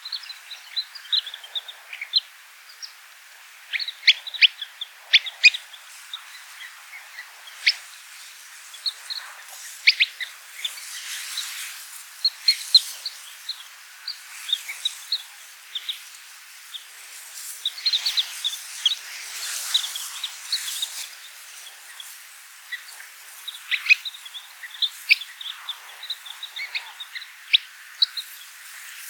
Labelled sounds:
Sanderling (Calidris alba)
- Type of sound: call
- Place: Hyères, Var, Provence-Alpes-Côte d'Azur, France
- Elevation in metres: 0
- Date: 2017-04-28 18:30